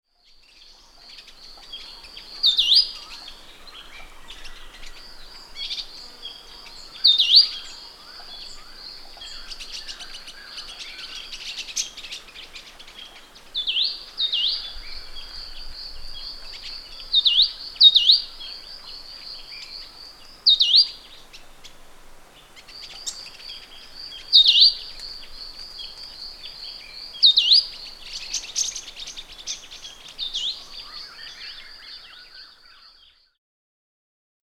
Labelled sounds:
Indochinese Yuhina (Staphida torqueola)
- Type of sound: song
- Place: Tam Dao, Vietnam
- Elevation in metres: 800